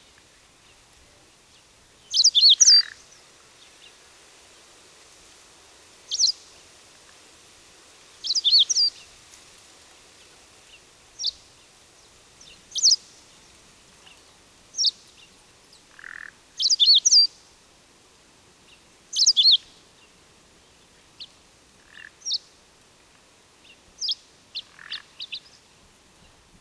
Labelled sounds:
Yellow-fronted Canary (Crithagra mozambica)